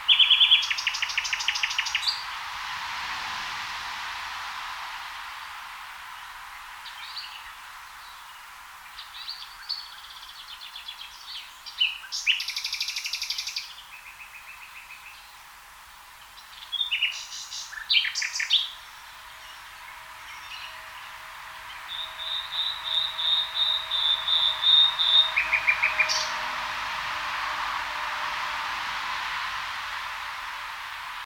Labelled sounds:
Common Nightingale (Luscinia megarhynchos)
- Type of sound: song